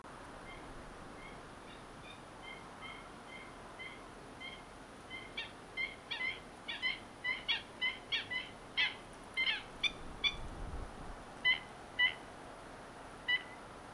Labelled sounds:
Black-winged Stilt (Himantopus himantopus)
- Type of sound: flight call, nocturnal flight call
- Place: Rochefort, Charente-Maritime, Nouvelle-Aquitaine, France
- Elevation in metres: 0
- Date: 2019-05-01 01:30
- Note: Night Flight Call, Nocturnal Migration